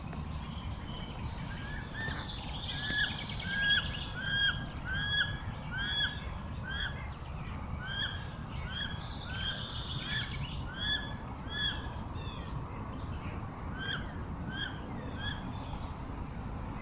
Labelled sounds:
Wood Duck (Aix sponsa)
- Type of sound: call
- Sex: female
- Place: Hyland Lake Park Reserve - Recreation Area (near Bloomington), Hennepin County, Minnesota, United States
- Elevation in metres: 260
- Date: 2020-06-23 09:30